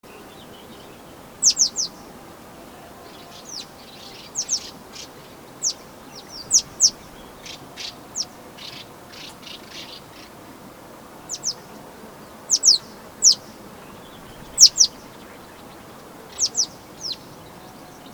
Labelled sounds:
Siberian House Martin (Delichon lagopodum)
- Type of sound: alarm call
- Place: Momskiy Natsional'nyy Ulus, Sakha Republic, Russian Federation
- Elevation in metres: 360
- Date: 2021-06-19 16:30